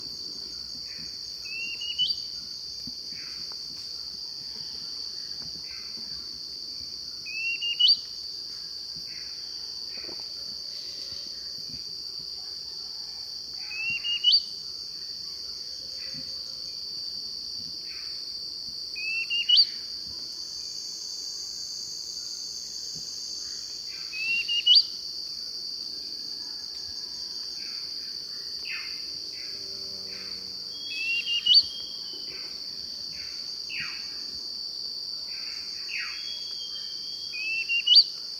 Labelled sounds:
Peruvian Tyrannulet (Zimmerius viridiflavus)
- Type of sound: song
- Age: adult
- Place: Plataforma, San Martin, Peru
- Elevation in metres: 1600
- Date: 2022-11-09 12:00